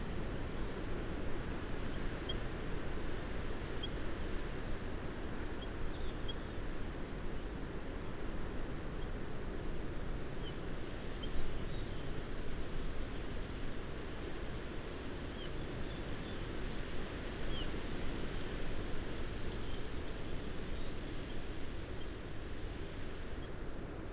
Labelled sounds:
Eurasian Bullfinch (Pyrrhula pyrrhula)
- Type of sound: call
- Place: Ryedale District (near West Lutton), North Yorkshire, England, United Kingdom
- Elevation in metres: 100
- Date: 2020-10-25 08:05